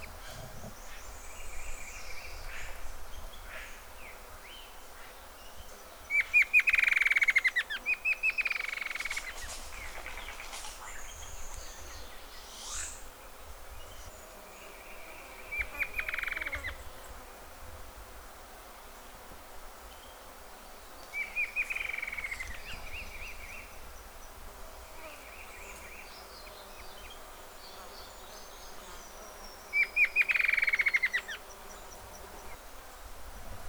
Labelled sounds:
Rufous-margined Antwren (Herpsilochmus rufimarginatus)
- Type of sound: song